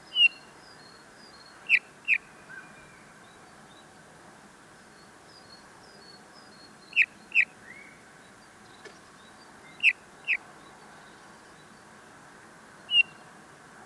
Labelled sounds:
Eurasian Bullfinch (Pyrrhula pyrrhula)
- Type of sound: song